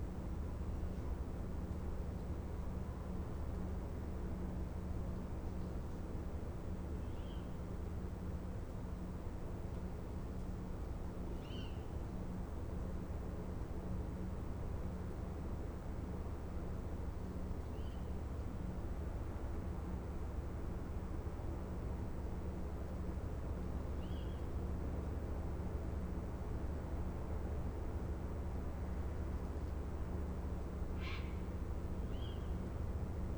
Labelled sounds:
Tawny Owl (Strix aluco)
- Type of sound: nocturnal flight call